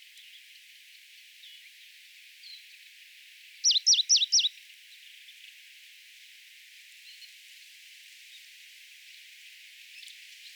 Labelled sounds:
Dusky Warbler (Phylloscopus fuscatus)
- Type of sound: song